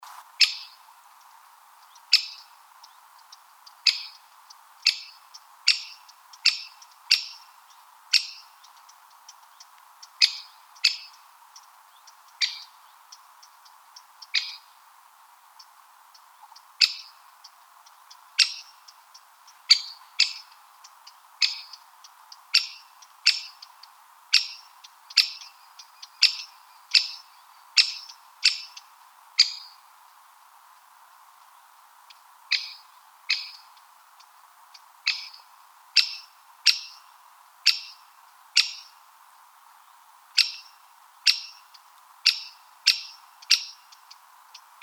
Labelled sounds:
Great Spotted Woodpecker (Dendrocopos major)
- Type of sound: alarm call
- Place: Siebentischwald, Augsburg, Bavarian Swabia, Bavaria, Germany
- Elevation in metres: 500
- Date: 2011-09-01
- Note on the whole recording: in mixed forest >> by the Creek "Gießer"